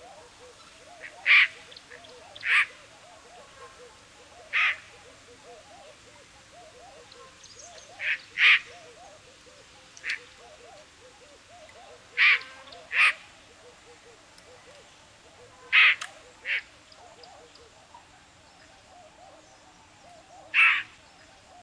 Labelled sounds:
Abyssinian Roller (Coracias abyssinicus)
- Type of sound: call